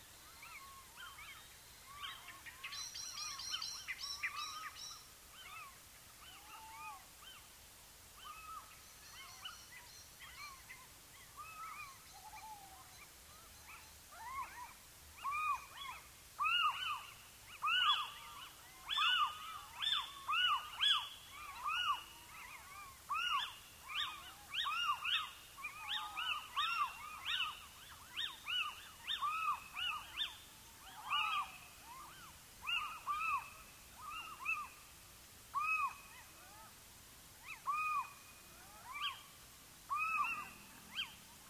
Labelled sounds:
Little Owl (Athene noctua)